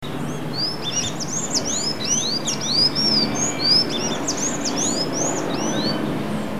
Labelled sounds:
Sayaca Tanager (Thraupis sayaca)
- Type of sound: song
- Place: Campo Grande, Rio de Janeiro, RJ, Brazil
- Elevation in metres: 0
- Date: 2007-11-26 17:40